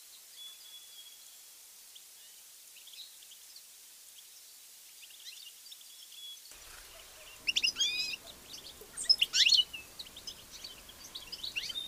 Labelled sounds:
European Goldfinch (Carduelis carduelis)